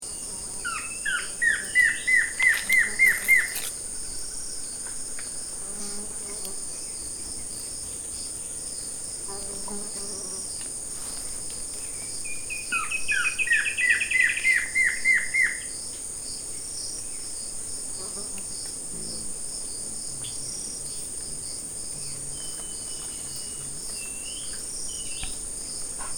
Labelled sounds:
Blackish Antbird (Cercomacroides nigrescens)
- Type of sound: song
- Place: Cristalino Jungle Lodge, MT, Brazil
- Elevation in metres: 260
- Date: 2018-08-08 16:30
- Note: Trilha Taboca